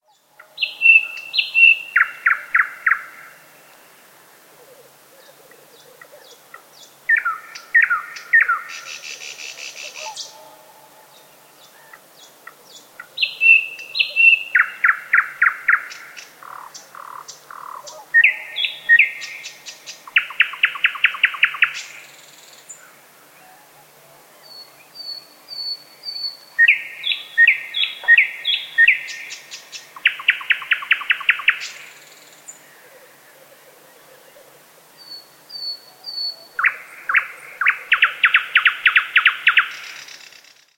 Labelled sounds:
Thrush Nightingale (Luscinia luscinia)
- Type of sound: song
- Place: Vihtasilta, Laukaa, Central Finland, Finland
- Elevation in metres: 80
- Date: 2007-06-01 07:00